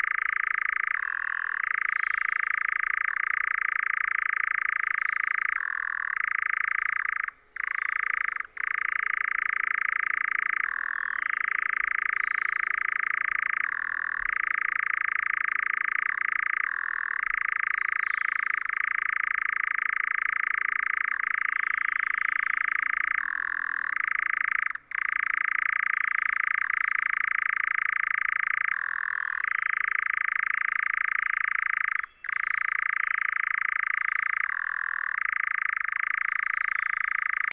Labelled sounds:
European Nightjar (Caprimulgus europaeus)
- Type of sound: song